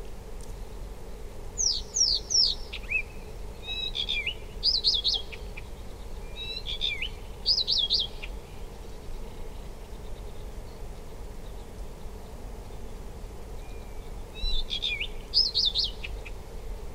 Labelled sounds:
Blyth's Reed Warbler (Acrocephalus dumetorum)